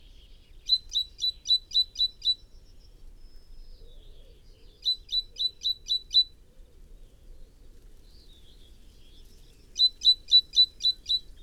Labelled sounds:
Great Tit (Parus major)
- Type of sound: song
- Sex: male
- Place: Ryedale District (near Helperthorpe), North Yorkshire, England, United Kingdom
- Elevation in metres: 80
- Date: 2013-06-29 07:44